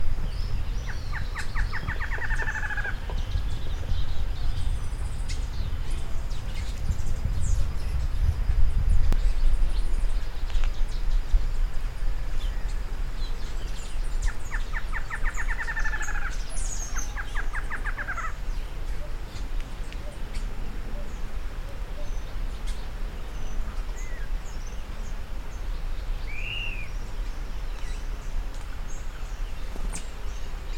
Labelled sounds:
Bar-crested Antshrike (Thamnophilus multistriatus)
- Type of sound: song
- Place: Copacabana, Copacabana, Antioquia, Colombia
- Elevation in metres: 1500
- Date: 2016-01-27 09:00